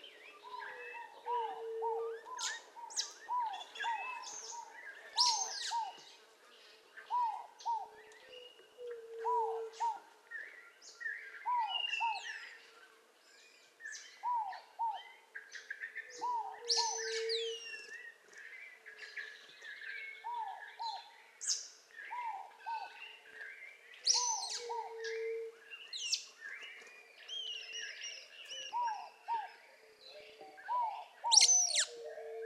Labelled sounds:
Inca Dove (Columbina inca)